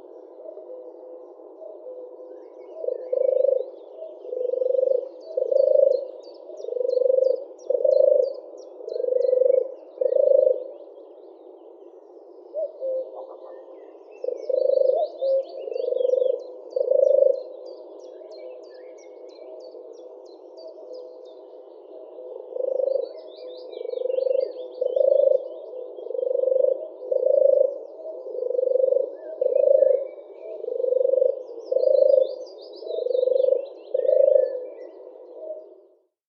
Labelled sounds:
European Turtle Dove (Streptopelia turtur)
- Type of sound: song